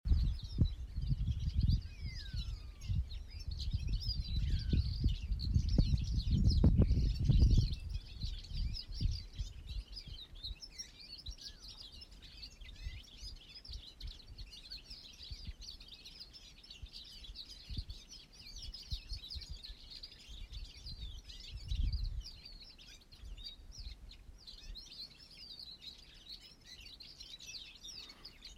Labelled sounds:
Atlantic Canary (Serinus canaria)
- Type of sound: call, song
- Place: Riba do Cerrado das Vacas, Corvo, Açores, Portugal
- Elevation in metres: 260
- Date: 2020-10-30 15:54
- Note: A flock of Atlantic Canary calling to each other in a tree